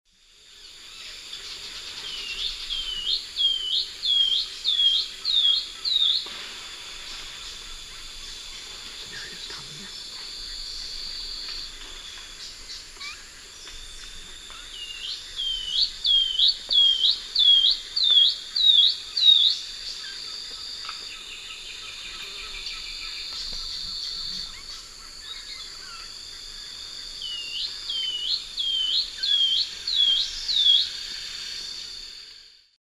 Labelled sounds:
Long-winged Antwren (Myrmotherula longipennis)
- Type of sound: song
- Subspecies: zimmeri
- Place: Orellana: Right (s) bank Río Napo opposite 'La Selva Lodge' and 'Sacha Lodge', Ecuador
- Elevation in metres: 235